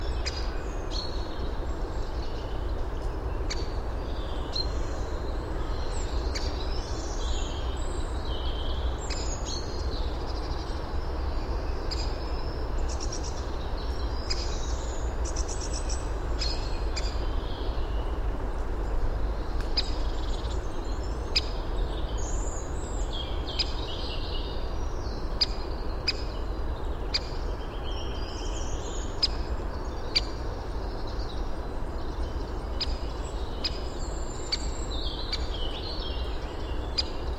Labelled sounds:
Great Spotted Woodpecker (Dendrocopos major)
- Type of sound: call
- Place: Valle du Gesvres entre pont de Massigné y Pont de Forges, La Chapelle-sur-Erdre, Loire-Atlantique, Pays de la Loire, France
- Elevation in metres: 20
- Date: 2016-01-06 08:30